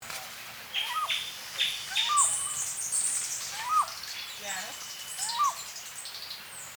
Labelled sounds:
Band-tailed Guan (Penelope argyrotis)
- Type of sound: call
- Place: RNA El Dorado, Sierra de Santa Marta, Magdalena, Colombia
- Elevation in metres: 2000
- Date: 2019-10-18 17:00
- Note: About 10m away in cloud forest. Same individual as XC511456, different call type